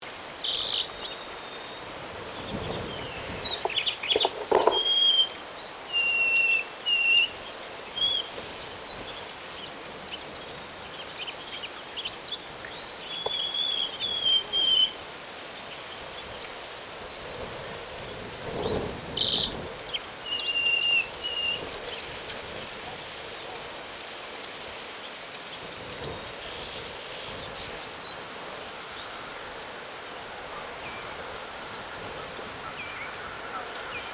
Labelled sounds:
Harris's Sparrow (Zonotrichia querula)
- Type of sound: call, song
- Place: DeSoto National Wildlife Refuge, Harrison, Iowa, United States
- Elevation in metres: 300
- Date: 2013-04-03 11:10
- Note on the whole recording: Singing from relatively dense (but still leafless) scrub along refuge roadway. Quavering quality of the song suggests that this may be plastic song. Many Z. querula were seen here (as were Spizella arborea), but I was not able to observe which birds were vocalizing. I believe that the vast majority of vocalizations are from this species. Same flock as XC128721. Overcast and very windy. Recorded with Olympus LS-10S and Sennheiser ME66. Filtered low frequencies lightly